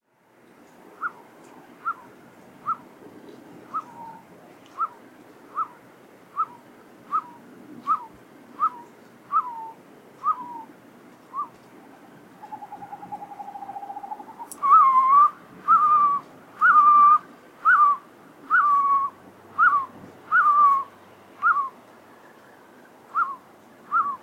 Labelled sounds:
Western Screech Owl (Megascops kennicottii)
- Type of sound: call, song
- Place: Logan, Cache County, Utah, United States
- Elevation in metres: 1400
- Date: 2014-09-29 22:41
- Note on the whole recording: A wide variety of call types. eBird checklist